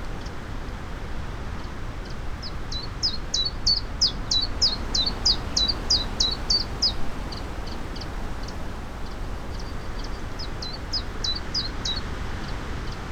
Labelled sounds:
Common Chiffchaff (Phylloscopus collybita)